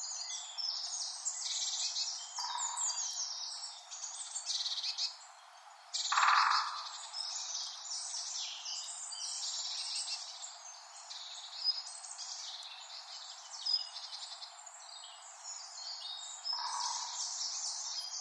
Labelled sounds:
Great Spotted Woodpecker (Dendrocopos major)